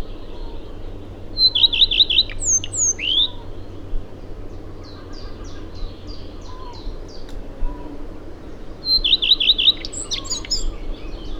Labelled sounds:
Common Redstart (Phoenicurus phoenicurus)
- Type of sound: song